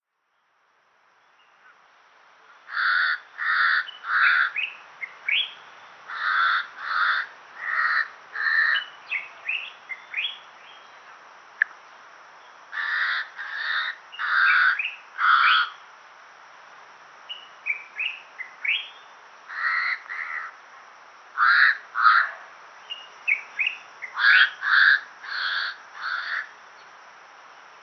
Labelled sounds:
Pied Crow (Corvus albus)
- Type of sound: call
- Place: Serrekunda, Kanifing Municipal Council, West Coast Region, Gambia
- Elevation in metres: 10
- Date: 2018-10-17 08:09